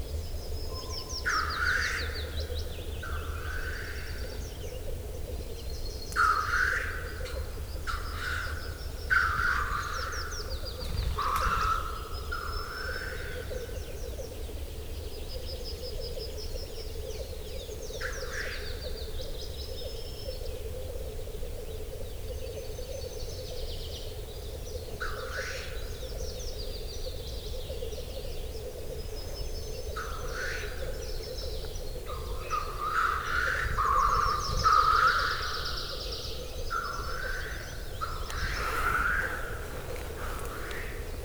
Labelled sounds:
Black Grouse (Lyrurus tetrix)
- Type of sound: song